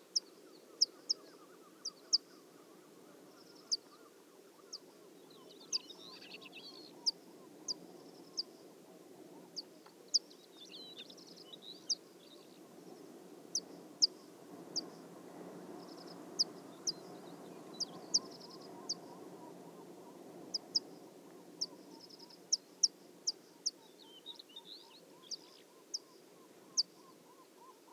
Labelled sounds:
Water Pipit (Anthus spinoletta)
- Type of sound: call